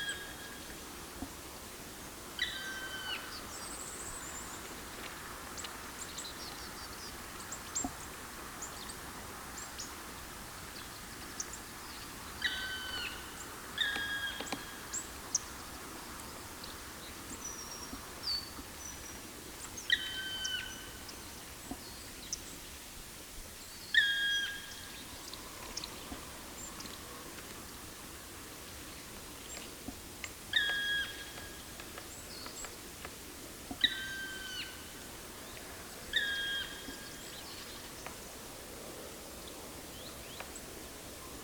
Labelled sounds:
Black Woodpecker (Dryocopus martius)